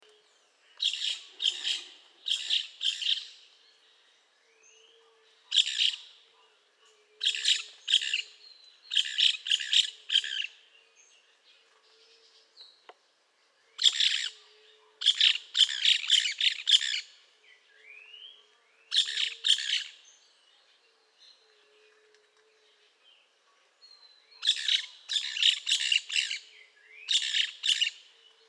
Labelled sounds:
Boat-billed Flycatcher (Megarynchus pitangua)
- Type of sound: call
- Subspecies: tardiusculus
- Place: Tecuitata (pueblo), Nayarit, Mexico
- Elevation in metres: 400
- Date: 2019-04-28 10:33